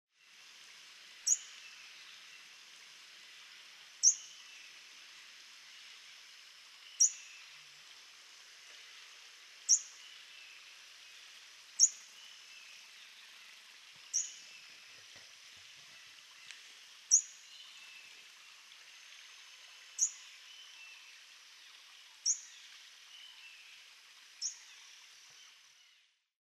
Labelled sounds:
Chestnut-headed Tesia (Cettia castaneocoronata)
- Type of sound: call
- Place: Mohan area, Corbett NP buffer zone, Uttarakhand, India
- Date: 2019-04-09 08:30